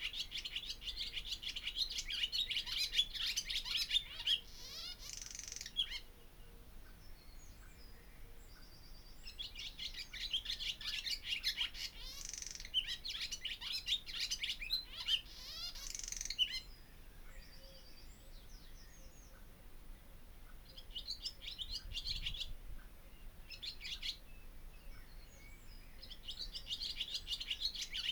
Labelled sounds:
Barn Swallow (Hirundo rustica)
- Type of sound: song